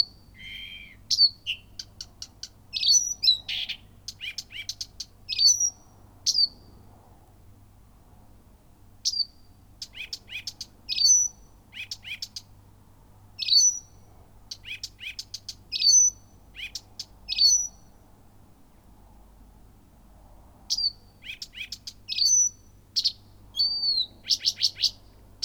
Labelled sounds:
Blyth's Reed Warbler (Acrocephalus dumetorum)